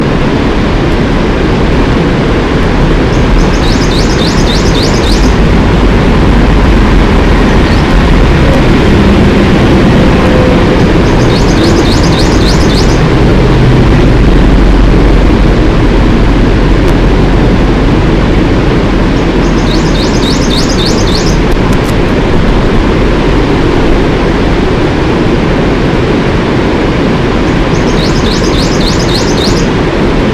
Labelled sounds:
Western Crowned Warbler (Phylloscopus occipitalis)
- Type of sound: song
- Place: Varzob District, Districts of Republican Subordination, Tajikistan
- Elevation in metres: 1100
- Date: 2005-06-17 09:00